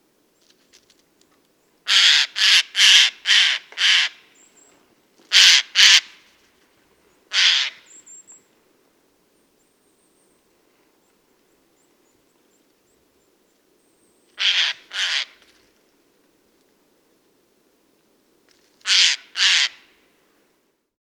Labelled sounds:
Eurasian Jay (Garrulus glandarius)
- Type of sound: call